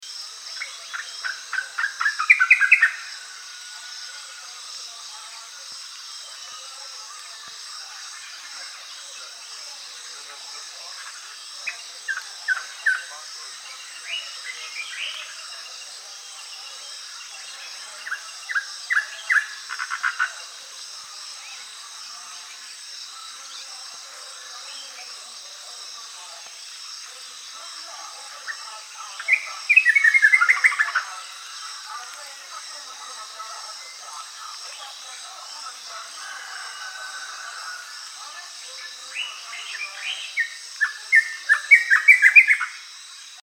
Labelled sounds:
Western Nicator (Nicator chloris)
- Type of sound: song
- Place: Kakum NP (Akwaaba), Ghana
- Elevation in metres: 120
- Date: 2016-04-07